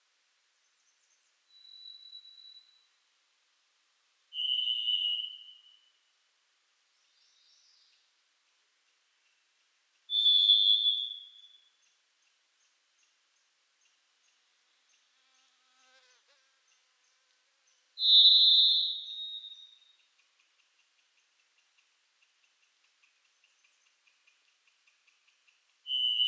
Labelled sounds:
Varied Thrush (Ixoreus naevius)
- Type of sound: song